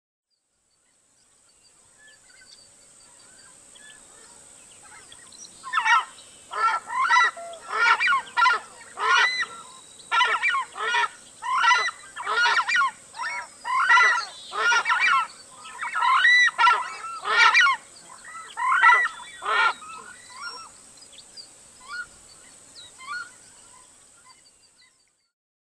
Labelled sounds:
Southern Screamer (Chauna torquata)
- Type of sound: duet, song
- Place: Establecimiento El Dorado (Ruta 1 al sur de Cayastá), Departamento Garay, provincia de Santa Fe, Argentina
- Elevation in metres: 45
- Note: From a couple